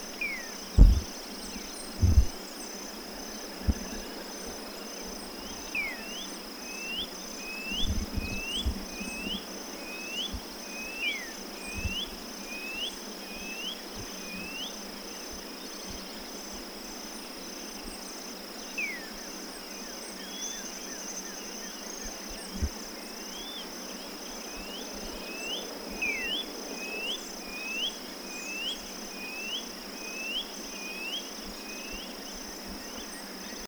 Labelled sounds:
White-bellied Seedeater (Sporophila leucoptera)
- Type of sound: song